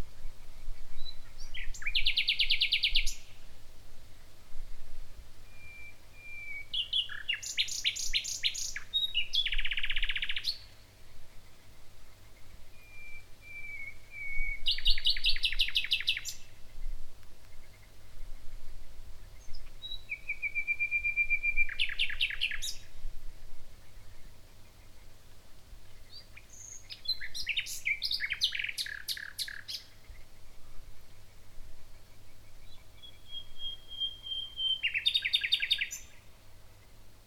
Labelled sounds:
Common Nightingale (Luscinia megarhynchos)
- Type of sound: song